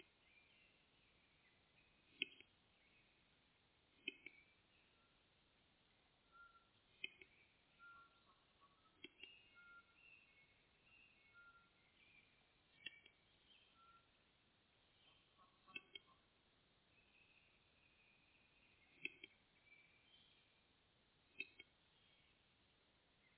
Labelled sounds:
Western Capercaillie (Tetrao urogallus)
- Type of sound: song